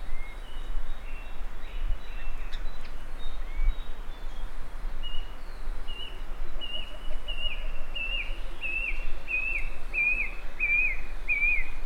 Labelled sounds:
Brush Cuckoo (Cacomantis variolosus)
- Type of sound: song